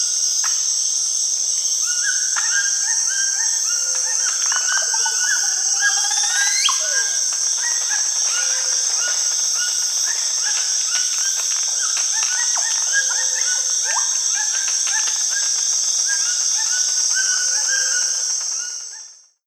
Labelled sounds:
Crested Oropendola (Psarocolius decumanus)
- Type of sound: song
- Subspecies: decumanus
- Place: Sani Lodge, Sucumbíos, Ecuador
- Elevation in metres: 240
- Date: 2019-05-22 16:30